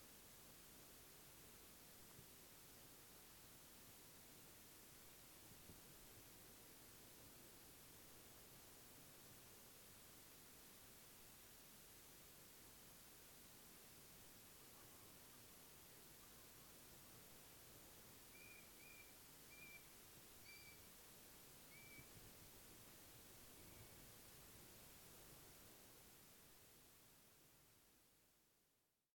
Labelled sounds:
European Golden Plover (Pluvialis apricaria)
- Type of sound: nocturnal flight call